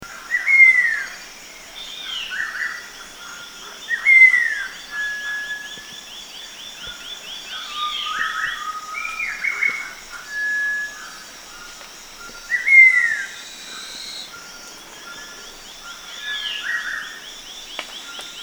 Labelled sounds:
Cinnamon Attila (Attila cinnamomeus)
- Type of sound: song
- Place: Couto de Magalhães, Tocantins, Brazil
- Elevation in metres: 170
- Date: 2016-03-08 07:00